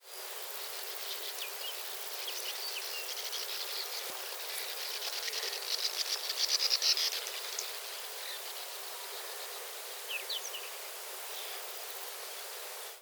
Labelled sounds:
Sand Martin (Riparia riparia)
- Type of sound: flight call
- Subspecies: riparia
- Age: adult
- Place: Vinyavy, Pustomytivs'kyi district, Lviv Oblast, Ukraine
- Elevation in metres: 280
- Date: 2018-06-13 13:00